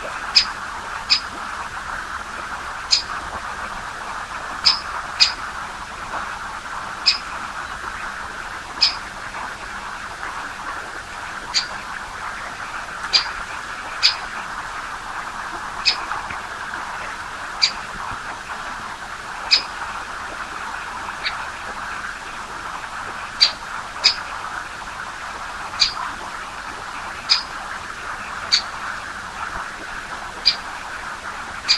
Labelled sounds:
Great Spotted Woodpecker (Dendrocopos major)
- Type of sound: call